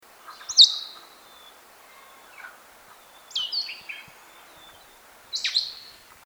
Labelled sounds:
Bristle-crowned Starling (Onychognathus salvadorii)
- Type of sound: flight call
- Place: Sof Omar, Oromia, Ethiopia
- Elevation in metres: 1200
- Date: 2015-12-14